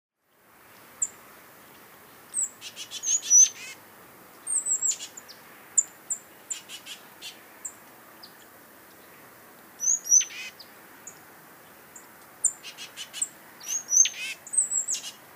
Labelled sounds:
Black-crested Titmouse (Baeolophus atricristatus)
- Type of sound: call
- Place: Santa Ana National Wildlife Refuge, Texas, United States
- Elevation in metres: 30
- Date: 2016-12-21 10:13